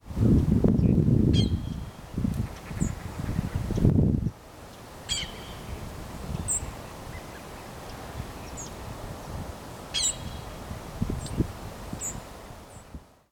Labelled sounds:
Virginia Rail (Rallus limicola)
- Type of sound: call
- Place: Assawoman SWR, Delaware, United States
- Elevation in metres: 0
- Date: 2015-01-03 07:00
- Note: "Squeak call". Calling, unprompted, at dawn. A Mallard or American Black Duck is also audible in this recording. Members of both species were present (with more Black Ducks than Mallards)